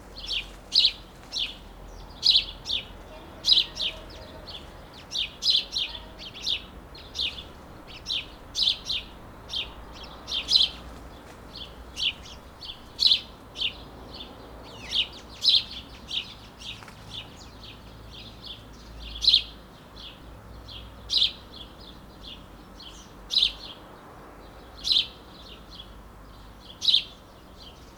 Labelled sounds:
House Sparrow (Passer domesticus)